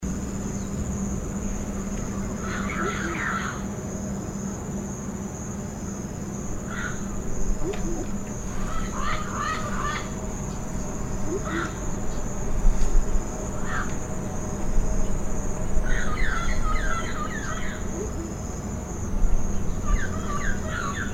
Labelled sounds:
Yellow-crowned Amazon (Amazona ochrocephala)
- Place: Arauca, Laguna Rodriguera, Colombia
- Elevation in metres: 100
- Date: 2012-06-05 09:23